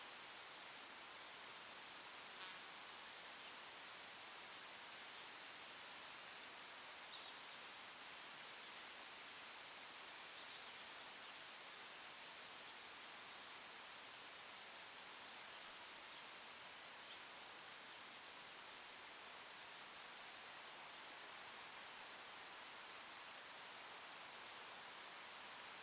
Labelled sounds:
Goldcrest (Regulus regulus)
- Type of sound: call
- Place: Great Britain (near Wallington), Greater London, England, United Kingdom
- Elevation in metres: 80
- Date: 2020-08-05 05:30
- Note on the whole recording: Slightly modified with High Pass Filter and amplified. Recorded using Tascam DR-05x recorder and a Depusheng Shotgun Microphone from my suburban, South London garden